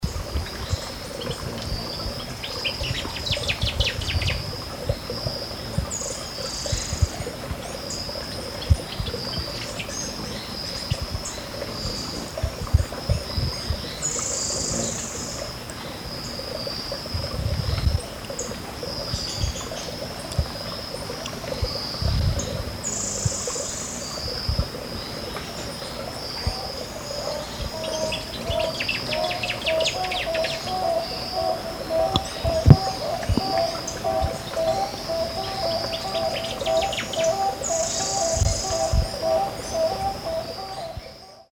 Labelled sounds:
Rufous-crested Tanager (Creurgops verticalis)
- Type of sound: song
- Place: Carchi: Chilma, Ecuador
- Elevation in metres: 2395
- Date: 2002-02-11 09:40